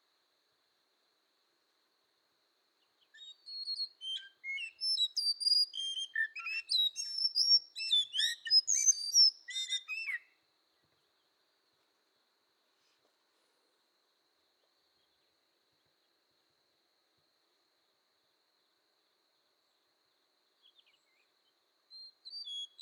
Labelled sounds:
Blue Whistling Thrush (Myophonus caeruleus)